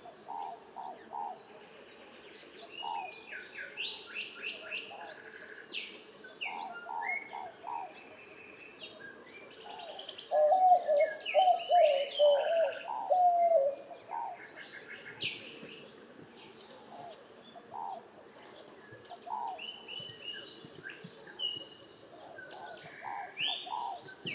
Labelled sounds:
Inca Dove (Columbina inca)